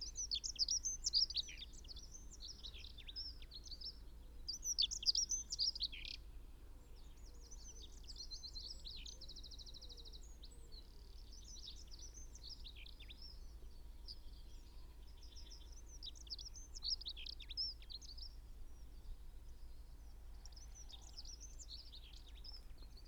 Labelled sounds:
Dunnock (Prunella modularis)
- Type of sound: song